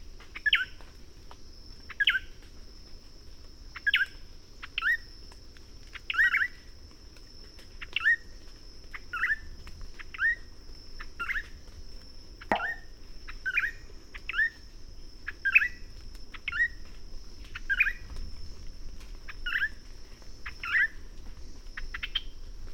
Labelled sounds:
Long-billed Wren (Cantorchilus longirostris)